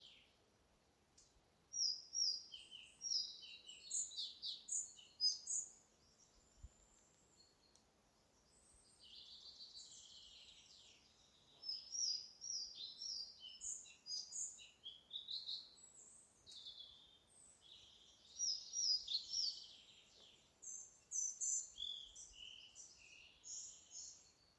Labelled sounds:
Collared Flycatcher (Ficedula albicollis)
- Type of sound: flight call, song
- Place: Sila National Park, Province of Cosenza, Calabria, Italy
- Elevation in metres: 1600
- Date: 2022-05-13 13:30